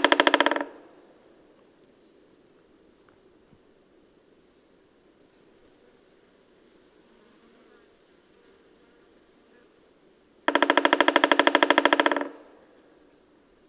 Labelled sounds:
Eurasian Three-toed Woodpecker (Picoides tridactylus)
- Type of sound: drumming